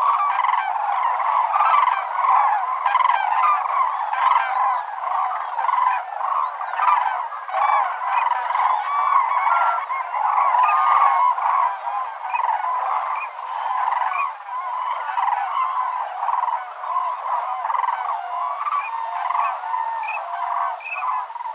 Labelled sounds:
Common Crane (Grus grus)